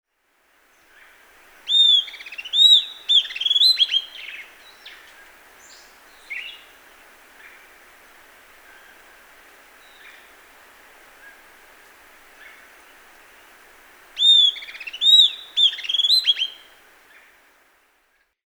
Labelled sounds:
Southern Antpipit (Corythopis delalandi)
- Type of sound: canto
- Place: REGUA - Trilha Verde, Brazil
- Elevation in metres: 400
- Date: 2019-06-14 09:30